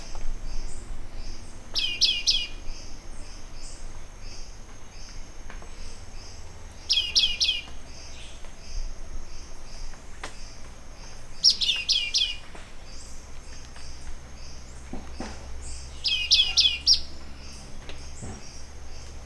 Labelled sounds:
Orange-bellied Euphonia (Euphonia xanthogaster)
- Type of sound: song
- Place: Milpe Bird Sanctuary MCF., Ecuador
- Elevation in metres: 1200
- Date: 2023-11-19 13:44